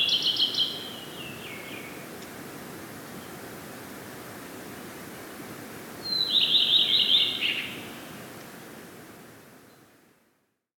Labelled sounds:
Common Redstart (Phoenicurus phoenicurus)
- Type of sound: song